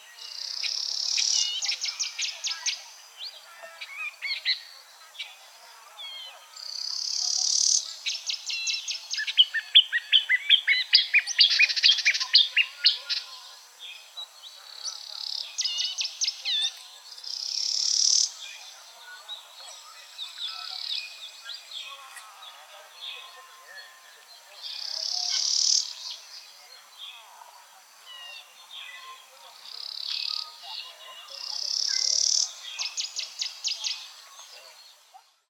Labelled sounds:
Red-faced Cisticola (Cisticola erythrops)
- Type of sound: song